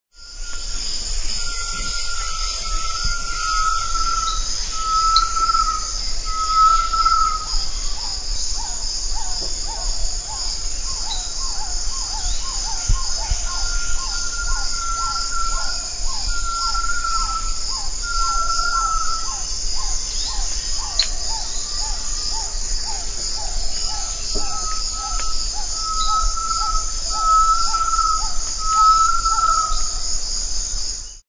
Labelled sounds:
Great Tinamou (Tinamus major)
- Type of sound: song?
- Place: Pantiacolla Lodge, Manu, Madre de Dios, Peru
- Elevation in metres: 450
- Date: 2010-09-12 05:50